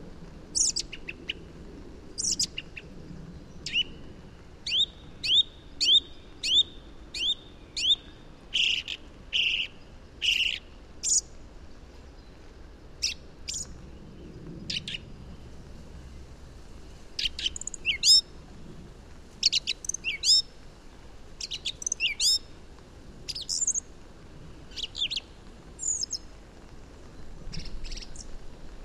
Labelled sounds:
Song Thrush (Turdus philomelos)
- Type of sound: song